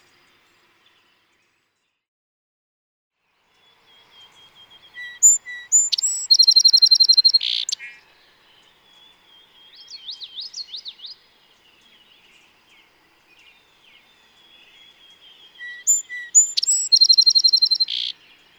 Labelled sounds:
Song Sparrow (Melospiza melodia)
- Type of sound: song